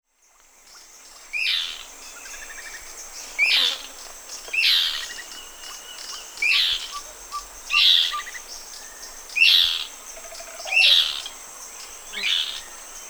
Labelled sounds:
Riparian Antbird (Cercomacroides fuscicauda)
- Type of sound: chamado de alerta
- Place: Ramal do Noca, Brazil
- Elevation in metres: 200
- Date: 2018-07-16 11:10